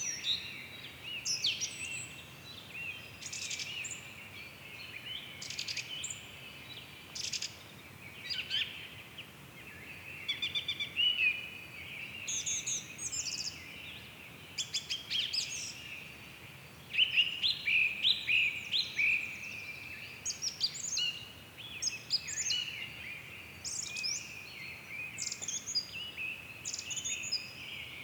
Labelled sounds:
Song Thrush (Turdus philomelos)
- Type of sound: song